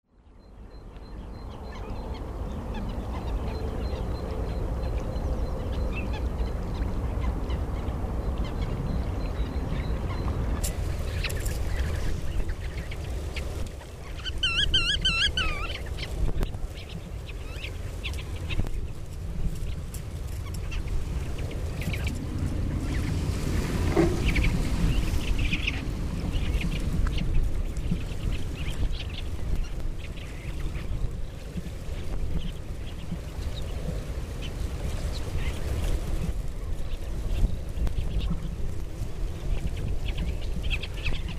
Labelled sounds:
Black-tailed Godwit (Limosa limosa)
- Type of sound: call, song
- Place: Porto Tolle, Provincia di Rovigo, Veneto, Italy
- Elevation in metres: 0
- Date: 2017-03-17 14:26